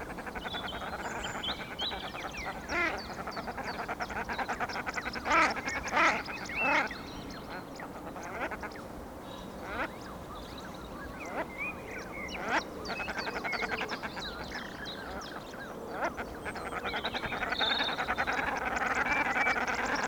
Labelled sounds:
Common Shelduck (Tadorna tadorna)
- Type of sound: call